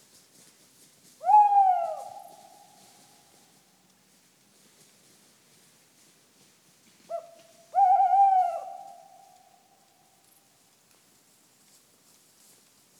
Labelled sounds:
Tawny Owl (Strix aluco)
- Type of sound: song